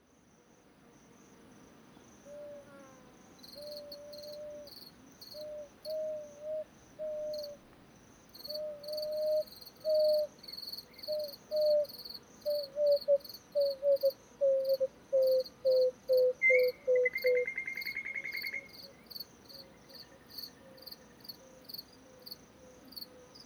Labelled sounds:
Black-billed Wood Dove (Turtur abyssinicus)
- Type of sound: song
- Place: Guembeul area, Saint-Louis, Senegal
- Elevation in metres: 0
- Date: 2018-10-07 08:00
- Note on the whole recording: Same as XC437900